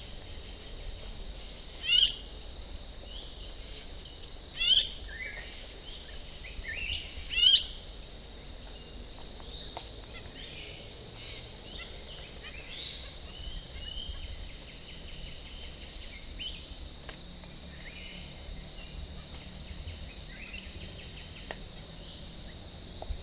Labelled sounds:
Olive Bulbul (Iole viridescens)
- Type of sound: call